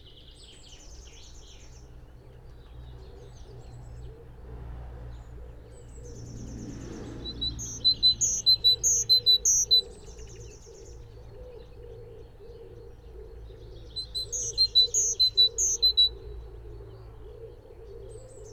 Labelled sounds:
Great Tit (Parus major)